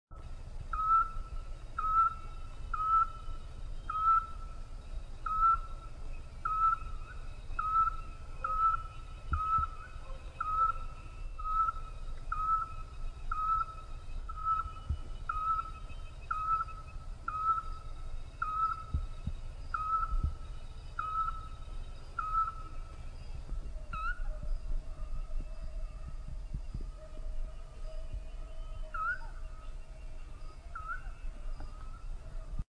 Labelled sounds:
Short-tailed Nighthawk (Lurocalis semitorquatus)
- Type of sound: call, song
- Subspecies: nattererii
- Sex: female, male
- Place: Colonia Nueva Gambach, Itapúa, Paraguay
- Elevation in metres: 180
- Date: 2001-10-03 21:30
- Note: Songs and calls of one nighthawk, apparently perched in native forest canopy. The second type of calls (with harmonics) probably belong to the same bird